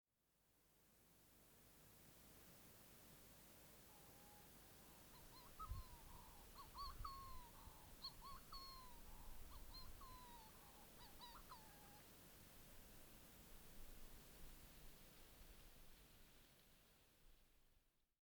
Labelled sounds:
Manx Shearwater (Puffinus puffinus)
- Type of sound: nocturnal flight call
- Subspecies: puffinus
- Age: adult
- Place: Rùm, Highland Council, Scotland, United Kingdom
- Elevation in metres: 10
- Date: 2021-07-20 01:09